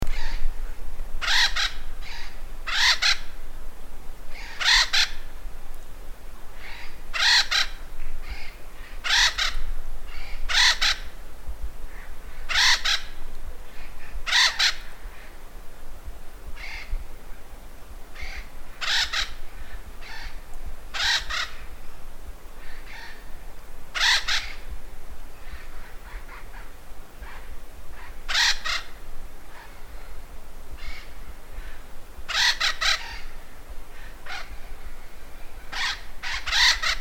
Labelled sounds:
Acorn Woodpecker (Melanerpes formicivorus)
- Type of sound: call
- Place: Sunny Flat CG, Cave Creek Canyon, Cochise Co., Arizona, United States
- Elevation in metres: 1600
- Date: 2013-12-31 16:55
- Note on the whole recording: Incessant calls given by pair of birds perched on upper parts of sycamores near campground, about 20m from recordist. Habitat is Madrean pine/juniper canyon woodlands